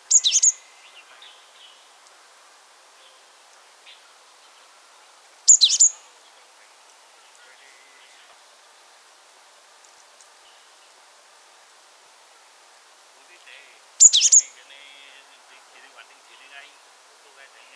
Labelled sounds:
Japanese Tit (Parus minor)